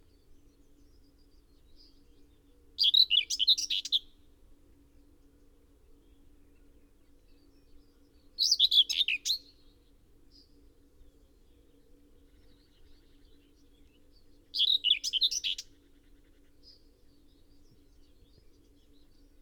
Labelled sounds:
Common Whitethroat (Curruca communis)
- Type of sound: song
- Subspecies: communis
- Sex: male
- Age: adult
- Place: Great Britain (near Helperthorpe), North Yorkshire, England, United Kingdom
- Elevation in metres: 80
- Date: 2019-07-15 05:51